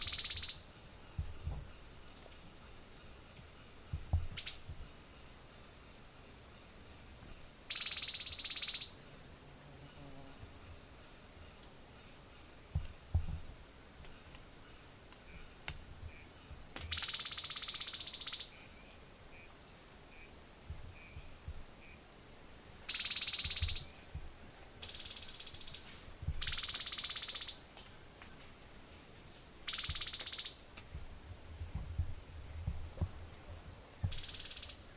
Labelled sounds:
Grey-bellied Antbird (Ammonastes pelzelni)
- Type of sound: song